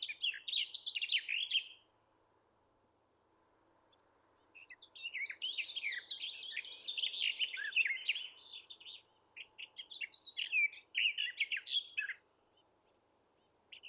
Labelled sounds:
Garden Warbler (Sylvia borin)
- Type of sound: song